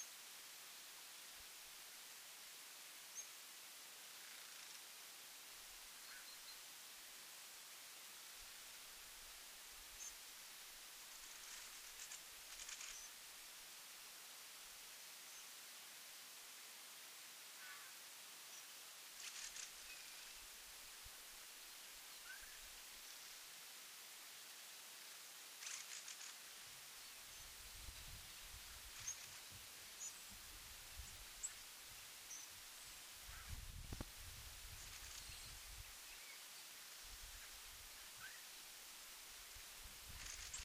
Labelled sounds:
Mistle Thrush (Turdus viscivorus)